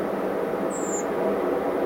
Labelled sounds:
Redwing (Turdus iliacus)
- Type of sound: nocturnal flight call
- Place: Saint-Rambert-d'Albon, Drôme, Auvergne-Rhône-Alpes, France
- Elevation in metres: 160
- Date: 2019-11-07 03:30